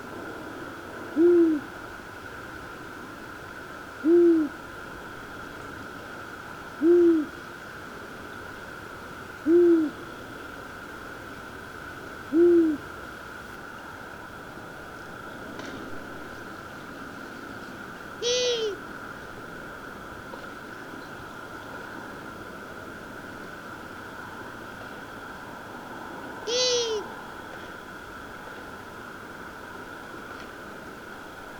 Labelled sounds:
Long-eared Owl (Asio otus)